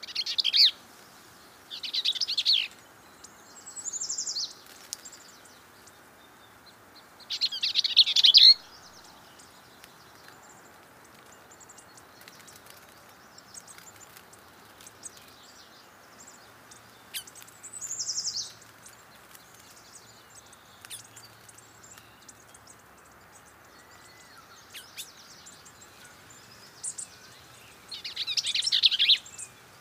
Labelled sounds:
Bell's Vireo (Vireo bellii)